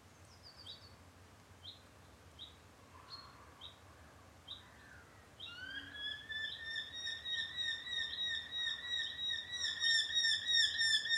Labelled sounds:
Eurasian Hobby (Falco subbuteo)